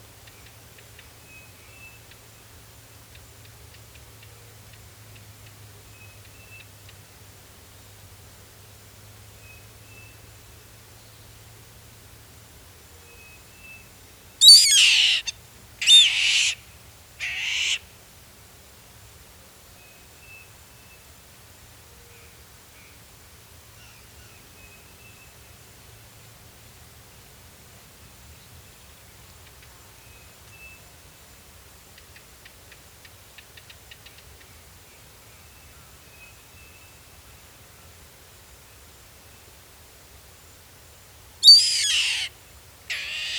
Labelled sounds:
Yellow-headed Caracara (Milvago chimachima)